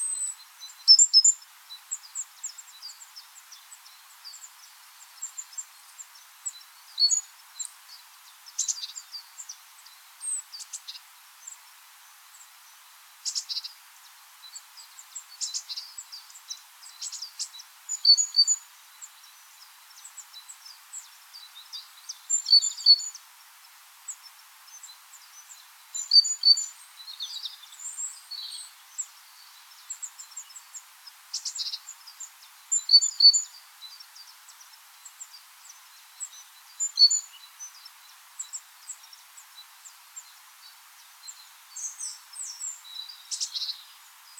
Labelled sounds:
Great Tit (Parus major)
- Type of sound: alarm call